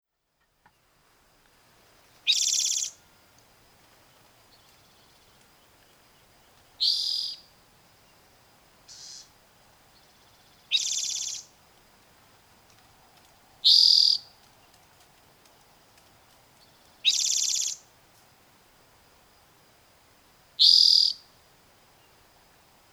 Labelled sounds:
Spotted Towhee (Pipilo maculatus)
- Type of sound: song
- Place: Mount Diablo SP, Clayton, Contra Costa County, California, United States
- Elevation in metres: 280
- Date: 2021-06-04 20:30